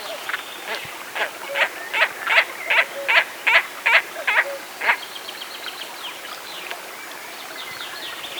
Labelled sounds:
Great Crested Grebe (Podiceps cristatus)
- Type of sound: call
- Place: Zommange, Moselle, Grand Est, France
- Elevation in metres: 220
- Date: 2017-06-04 18:00